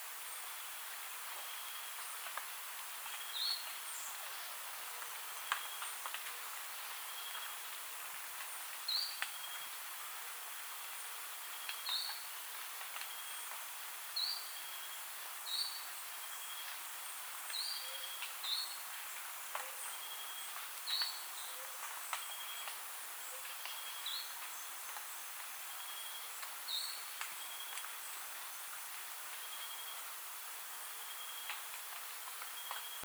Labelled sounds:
Painted Manakin (Machaeropterus eckelberryi)
- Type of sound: song